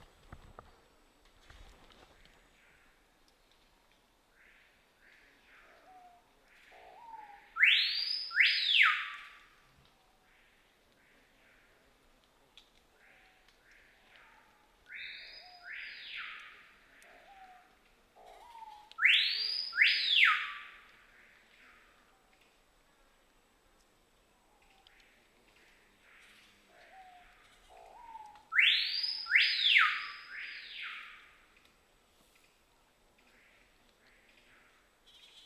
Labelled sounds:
Screaming Piha (Lipaugus vociferans)
- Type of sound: call, song
- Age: adult
- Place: Baures, Itenez, Beni Department, Bolivia
- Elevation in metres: 170
- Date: 2021-05-19 10:58
- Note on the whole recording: In tierra firme forest